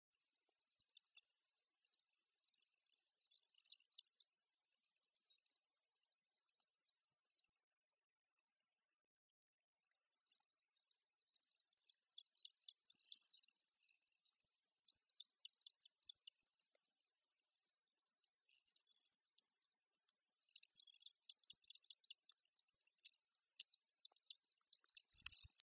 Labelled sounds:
Reddish Hermit (Phaethornis ruber)
- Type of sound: song
- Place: Estrada para comunidade Menino Jesus, Brazil
- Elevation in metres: 30
- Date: 2014-02-14 09:30